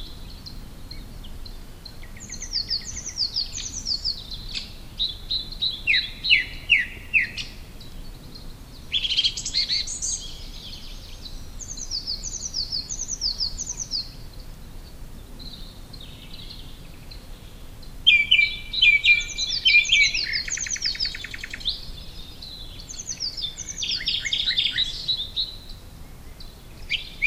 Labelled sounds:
Song Thrush (Turdus philomelos)
- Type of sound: song